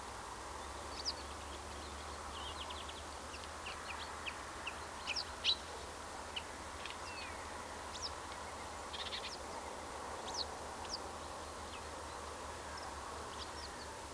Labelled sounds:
Western Yellow Wagtail (Motacilla flava)
- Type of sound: call, flight call
- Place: Davron, Yvelines, Île-de-France, France
- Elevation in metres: 110
- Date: 2021-09-11 07:30